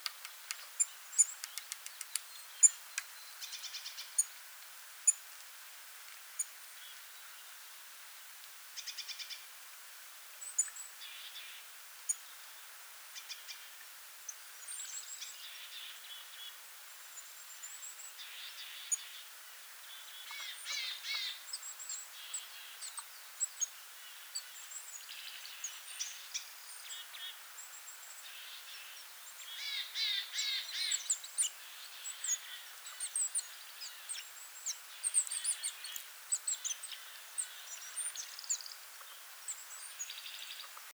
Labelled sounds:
Grey-headed Chickadee (Poecile cinctus)
- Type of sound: call
- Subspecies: cinctus
- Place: Erdene, Ulaanbaatar (approx location), Mongolia
- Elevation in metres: 2000
- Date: 2019-05-21 09:52